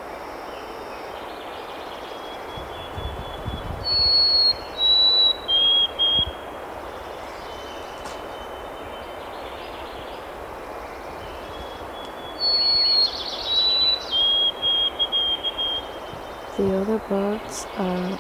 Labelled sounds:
White-throated Sparrow (Zonotrichia albicollis)
- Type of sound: song